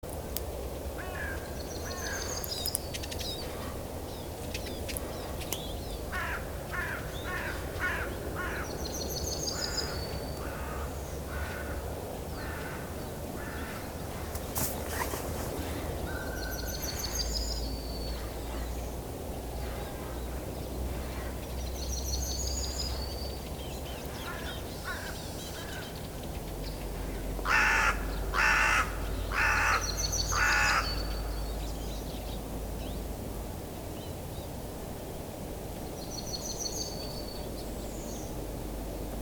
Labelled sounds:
Yellowhammer (Emberiza citrinella)
- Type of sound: song
- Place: Urzhumka, Zvenigovsky District, Mari El Republic, Russian Federation
- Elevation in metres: 60
- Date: 2014-03-30 10:00